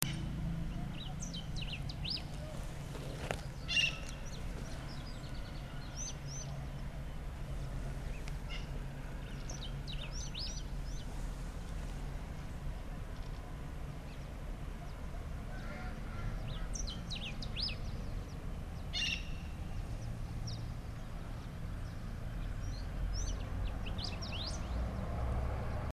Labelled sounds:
Golden-billed Saltator (Saltator aurantiirostris)
- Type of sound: song
- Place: Urubamba, Cuzco, Peru
- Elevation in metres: 2885